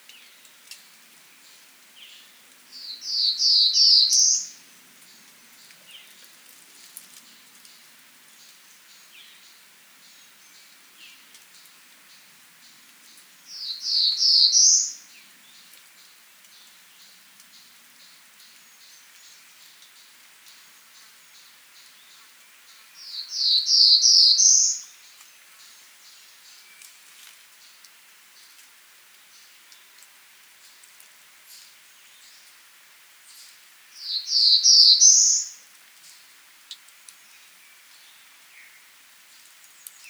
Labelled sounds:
Black-throated Blue Warbler (Setophaga caerulescens)
- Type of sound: song